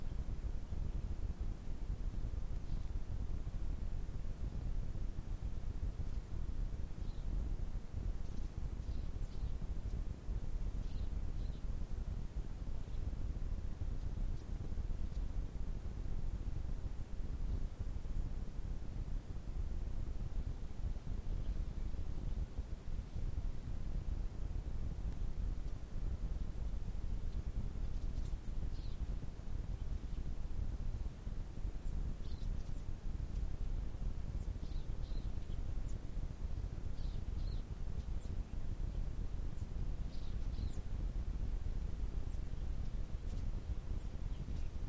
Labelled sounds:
Variable Sunbird (Cinnyris venustus)
- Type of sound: call
- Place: Cresta Lodge Harare, Zimbabwe
- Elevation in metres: 1500
- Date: 2014-04-13 11:00